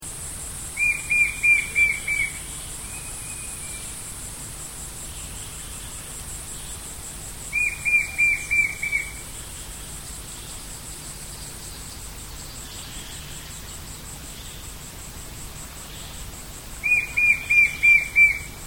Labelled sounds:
White-shouldered Fire-eye (Pyriglena leucoptera)
- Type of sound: song
- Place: Parque do Zizo, Sao Paulo State, Brazil
- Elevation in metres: 630
- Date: 2005-11-21 15:10
- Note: standard song